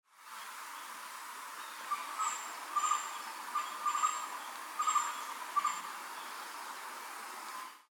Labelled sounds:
Guayaquil Woodpecker (Campephilus gayaquilensis)
- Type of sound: call
- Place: Reserva Las Tangaras, Mindo, Pichincha, Ecuador
- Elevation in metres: 1400
- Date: 2013-12-14 08:13
- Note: Individual answering the male calling in XC164498. Habitat: primary forest